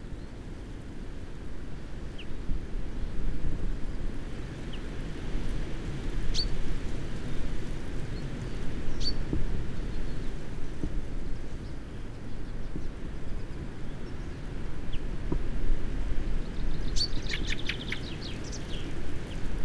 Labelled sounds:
Fieldfare (Turdus pilaris)
- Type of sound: call